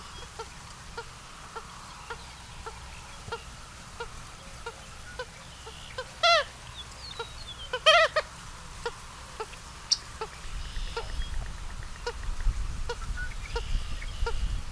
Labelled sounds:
Purple Gallinule (Porphyrio martinica)
- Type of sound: call
- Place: Chalkley Road, Cameron Parish, Louisiana, United States
- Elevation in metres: 0
- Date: 2016-05-14 18:00